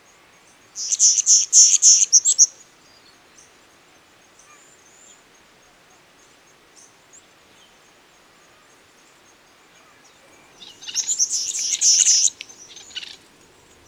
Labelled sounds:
Black-winged Red Bishop (Euplectes hordeaceus)